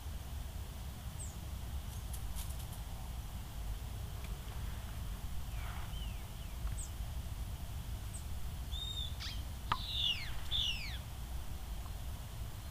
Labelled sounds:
Plain-crested Elaenia (Elaenia cristata)
- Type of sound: song